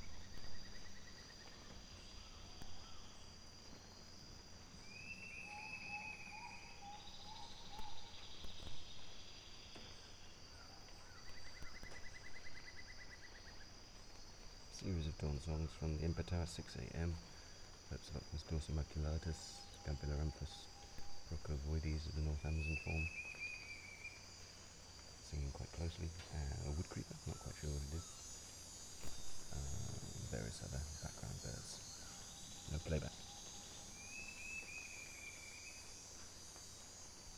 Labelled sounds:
Curve-billed Scythebill (Campylorhamphus procurvoides)
- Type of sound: song